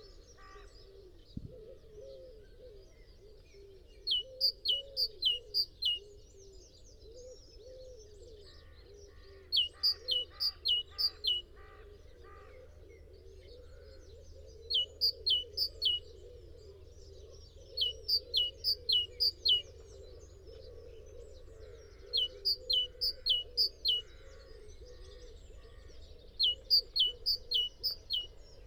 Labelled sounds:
Great Tit (Parus major)
- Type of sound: song